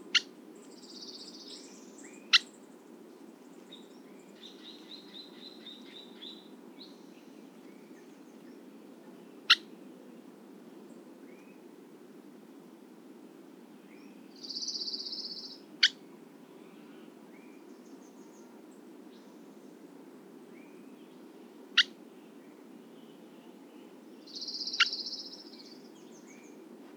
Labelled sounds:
California Thrasher (Toxostoma redivivum)
- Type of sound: call